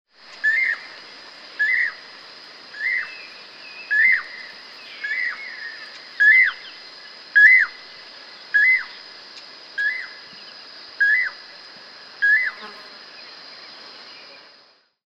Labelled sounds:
Levaillant's Cuckoo (Clamator levaillantii)
- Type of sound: song
- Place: Chiengi-Kaputa road, Luapula province, Zambia
- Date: 2016-09-20 09:00